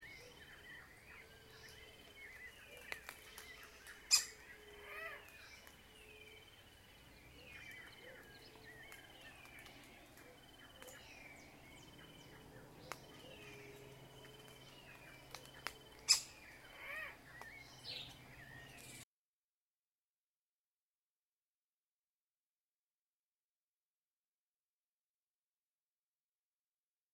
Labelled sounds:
Squirrel Cuckoo (Piaya cayana)
- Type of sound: call
- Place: Rancho Primavera, El Tuito, Jalisco, Mexico
- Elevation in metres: 587
- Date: 2010-05-23 7:55